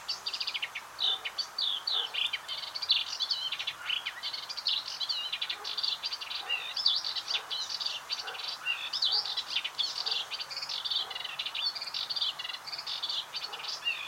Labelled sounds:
Melodious Warbler (Hippolais polyglotta)
- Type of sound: song